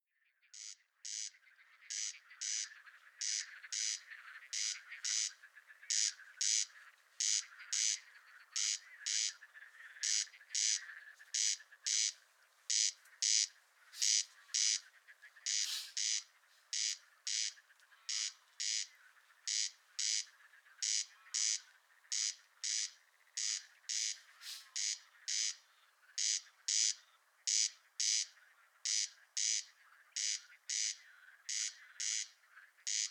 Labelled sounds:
Corn Crake (Crex crex)
- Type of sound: song
- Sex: male
- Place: Reeuwijk, Reeuwijk, South Holland, Netherlands
- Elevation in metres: 0
- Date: 2020-05-19 00:15